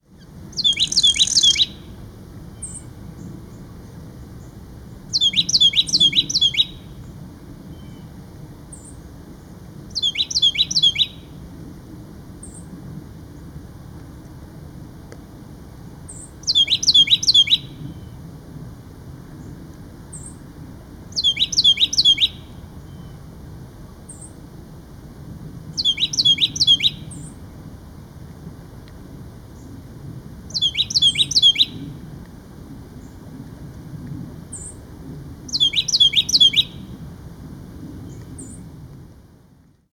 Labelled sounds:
Carolina Wren (Thryothorus ludovicianus)
- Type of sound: call, song
- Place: Evansburg State Park, Montgomery County, Pennsylvania, United States
- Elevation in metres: 60
- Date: 2017-02-01 09:22